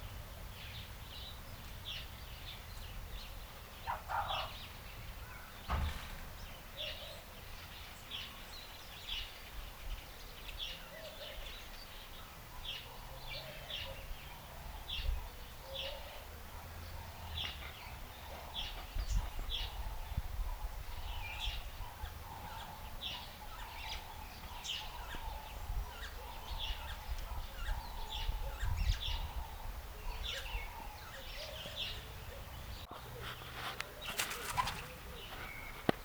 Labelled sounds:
Ring-necked Dove (Streptopelia capicola)
- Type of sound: song